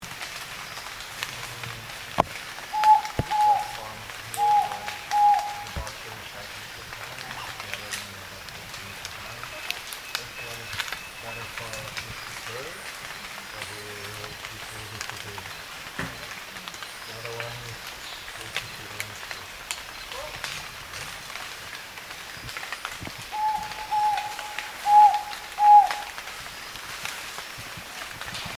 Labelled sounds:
Alta Floresta Antpitta (Hylopezus whittakeri)
- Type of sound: song
- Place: Cristalino Jungle Lodge, Alta Floresta, Mato Grosso, Brazil
- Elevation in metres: 260
- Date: 2018-08-06 06:00
- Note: About 40ft away in understory of terra firme